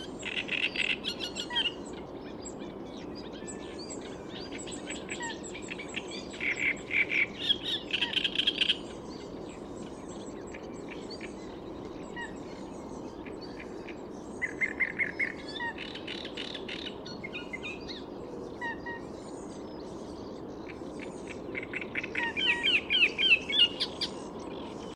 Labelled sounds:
Great Reed Warbler (Acrocephalus arundinaceus)
- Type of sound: song